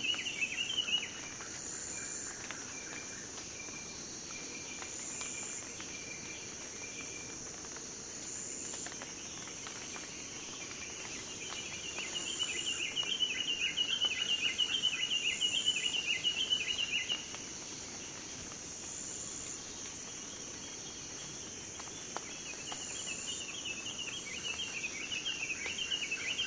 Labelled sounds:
Grey Longbill (Macrosphenus concolor)
- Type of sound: song